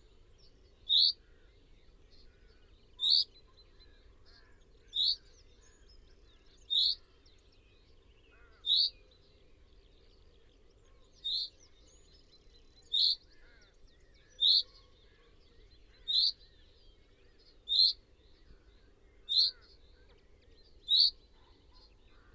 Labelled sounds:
Common Chaffinch (Fringilla coelebs)
- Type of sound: call